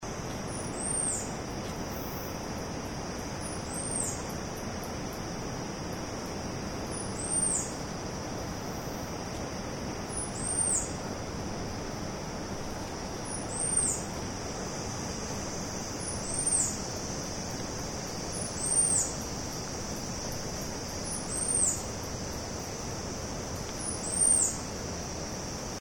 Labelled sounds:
Black-headed Brushfinch (Arremon atricapillus)
- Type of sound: song
- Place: Montezuma Peak Road, Pueblo Rico, Risaralda, W Andes - Tatama National Park, Colombia
- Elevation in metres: 1300
- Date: 2012-05-22 18:00